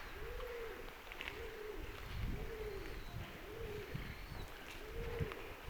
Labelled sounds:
Rock Dove (Columba livia)
- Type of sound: call
- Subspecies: livia
- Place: Great Britain, Highland Council, Scotland, United Kingdom
- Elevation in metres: 20
- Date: 2020-08-22 18:18